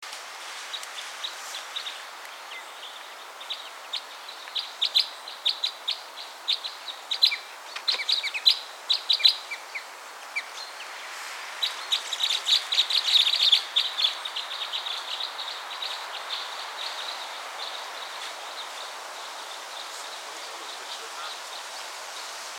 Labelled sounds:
Red Crossbill (Loxia curvirostra)
- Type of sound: flight call
- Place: Vlieland, Netherlands
- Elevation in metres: 0
- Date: 2013-10-19